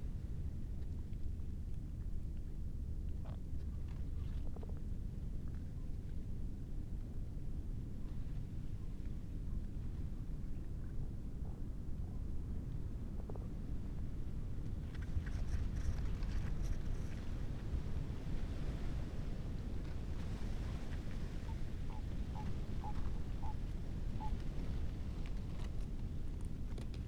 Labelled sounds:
Common Frog (Rana temporaria)
- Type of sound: advertisement call